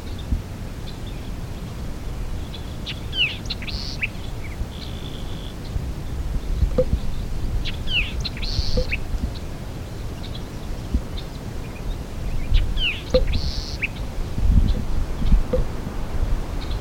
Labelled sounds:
White-eyed Vireo (Vireo griseus)
- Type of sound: song